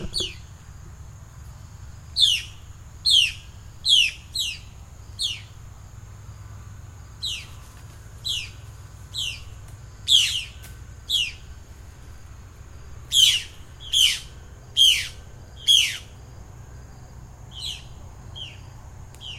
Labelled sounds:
Violaceous Jay (Cyanocorax violaceus)
- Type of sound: call, song
- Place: Villavicencio, Meta, Colombia
- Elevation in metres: 480
- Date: 2016-10-17 10:00
- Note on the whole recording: A flock of approximately 8 individuals was observed on secondary vegetation foraging together with squirrel monkeys (Saimiri cassiquiarensis). Recording distance was 5 meters